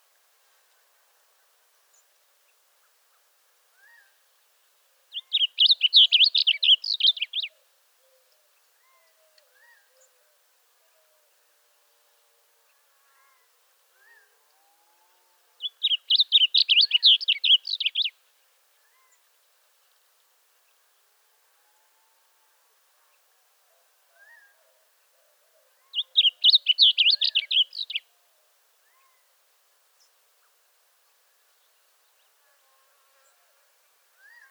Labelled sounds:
Blue Grosbeak (Passerina caerulea)
- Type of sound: song